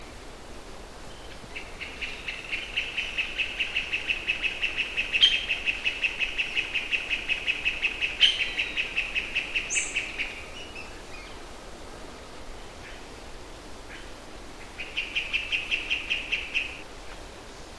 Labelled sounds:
White-collared Foliage-gleaner (Anabazenops fuscus)
- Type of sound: song
- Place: Itatiaia National Park, Rio de Janeiro, Brazil
- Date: 2004-07-29 07:00
- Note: ID certainty 100%. (Archiv. tape 326 side A track 15 seq. B)